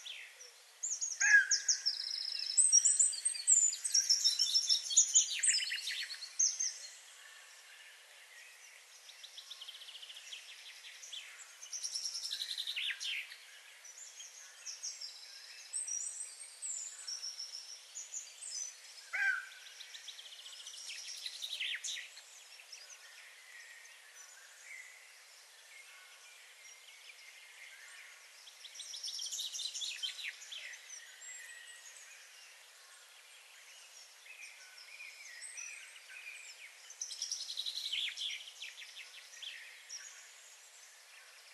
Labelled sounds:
Greater Spotted Eagle (Clanga clanga)
- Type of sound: call